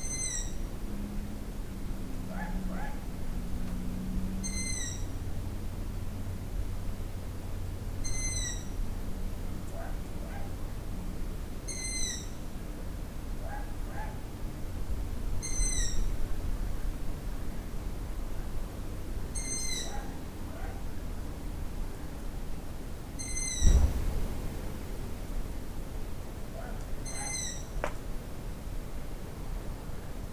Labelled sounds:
Long-eared Owl (Asio otus)